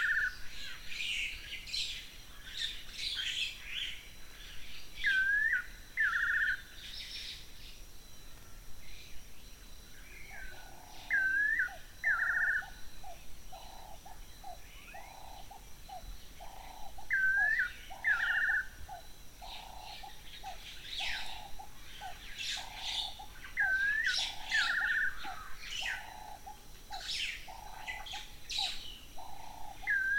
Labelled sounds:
Black-shouldered Nightjar (Caprimulgus nigriscapularis)
- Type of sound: song